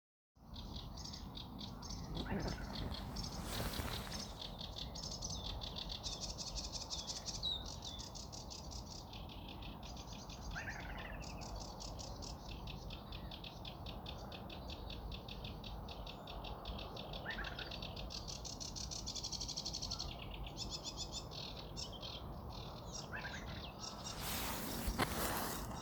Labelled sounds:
Little Crake (Zapornia parva)
- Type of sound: song
- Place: Sigtuna, Stockholms län, Sweden
- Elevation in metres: 0
- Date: 2020-05-28 22:30